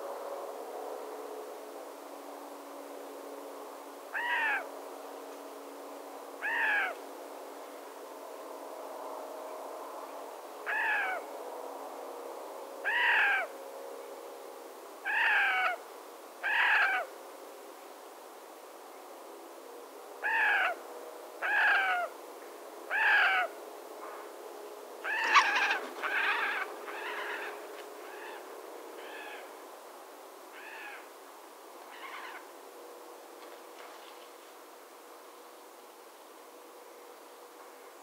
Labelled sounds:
Eurasian Jay (Garrulus glandarius)
- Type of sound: call